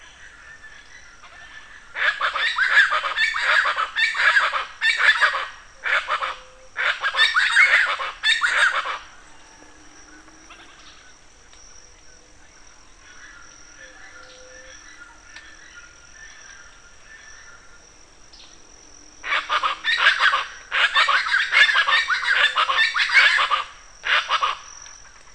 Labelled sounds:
Plain Chachalaca (Ortalis vetula)
- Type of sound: song
- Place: Coba, Quintana Roo, Mexico
- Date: 1998-11-16 09:00
- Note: ID certainty 100%. (Archiv. tape 70 side A track 9 seq. A)